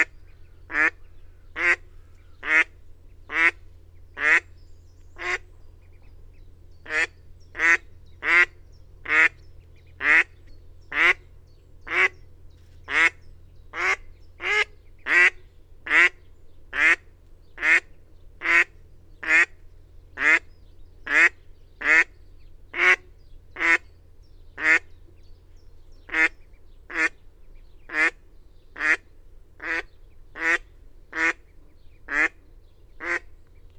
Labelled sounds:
Gadwall (Mareca strepera)
- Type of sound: alarm call
- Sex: female
- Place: Carn Friars, St Mary's, Isles of Scilly, England, United Kingdom
- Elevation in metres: 10
- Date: 2016-06-20 19:58
- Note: Female on tiny pool with three ducklings. Appeared to be alarmed by presence of landowners dog. [Telinga Universal MK2 + Sennheiser ME62]. Recording unedited apart from cropping